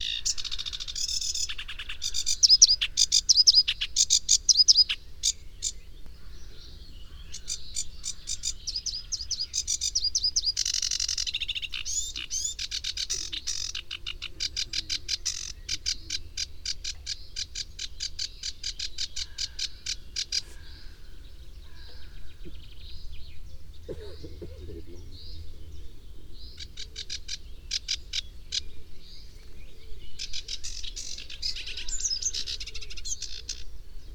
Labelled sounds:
Sedge Warbler (Acrocephalus schoenobaenus)
- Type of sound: song
- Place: Chambord, Loir-et-Cher, Centre-Val de Loire, France
- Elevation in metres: 80
- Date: 2013-06-06 09:00
- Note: Tascam DR05 et Parabole Telinga mono - Chambord 45, 6 juin 2013. Normalized with Audacity. Au bord d'une douve